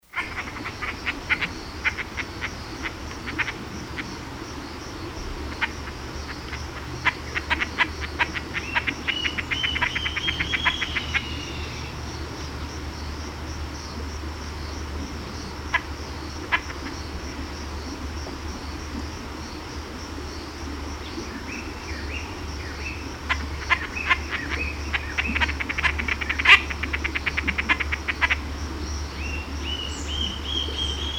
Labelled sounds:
Henna-capped Foliage-gleaner (Clibanornis rectirostris)
- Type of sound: call, song
- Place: Pirapora, MG. Córrego dos Ovos, Brazil
- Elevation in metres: 500
- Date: 1999-12-16 16:40
- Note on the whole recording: humid gallery forest in caatinga - vocs. of two birds, after playback of prepared tape - moving about in fairly open mid-storey, 4-5m up